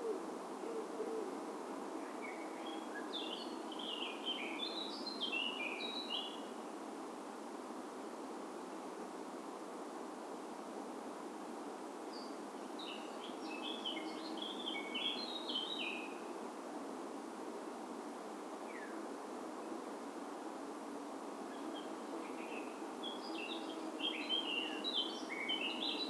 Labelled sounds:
Eurasian Blackcap (Sylvia atricapilla)
- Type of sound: song